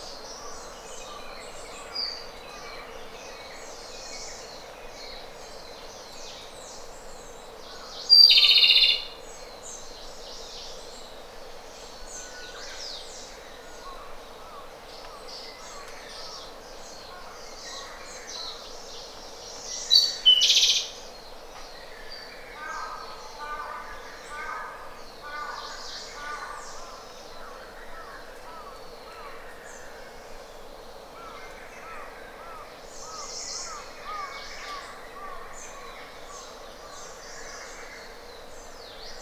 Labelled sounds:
Japanese Robin (Larvivora akahige)
- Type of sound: song